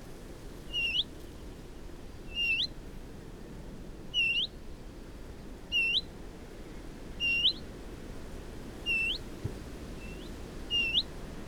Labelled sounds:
Willow Warbler (Phylloscopus trochilus)
- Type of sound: call